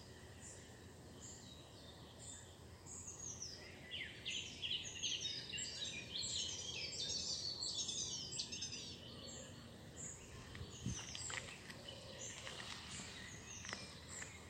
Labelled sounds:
Great Tit (Parus major)
- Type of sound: song